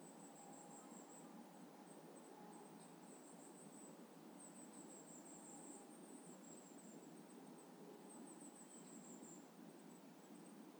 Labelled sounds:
Goldcrest (Regulus regulus)
- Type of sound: call